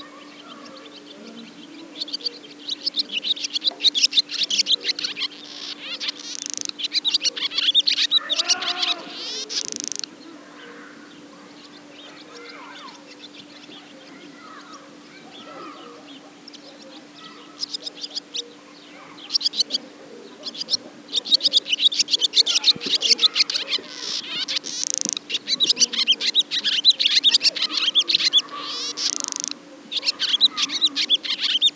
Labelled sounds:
Barn Swallow (Hirundo rustica)
- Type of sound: song